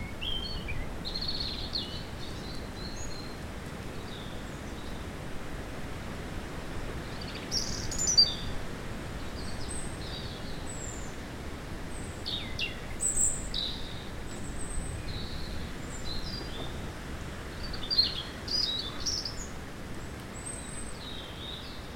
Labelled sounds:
European Robin (Erithacus rubecula)
- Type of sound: song